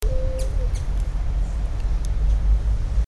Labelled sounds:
Blue-grey Tanager (Thraupis episcopus)
- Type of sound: call
- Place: Lima, grounds of Museo de Historia Natural, Peru
- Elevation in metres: 100
- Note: Apologies for noise